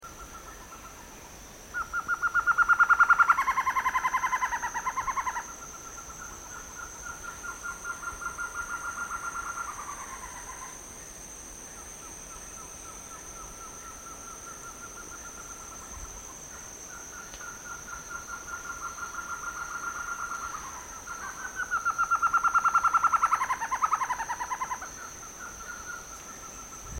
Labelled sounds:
White-tailed Trogon (Trogon chionurus)
- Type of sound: call
- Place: Burbayar Lodge, Nusagandi, Panama
- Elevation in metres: 450
- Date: 2009-03-28 10:00